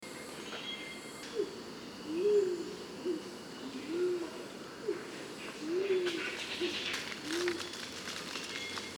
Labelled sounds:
Rose-crowned Fruit Dove (Ptilinopus regina)
- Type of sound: song
- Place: Witches Falls, Tamborine NP Qld, Australia
- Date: 2011-12-01 11:42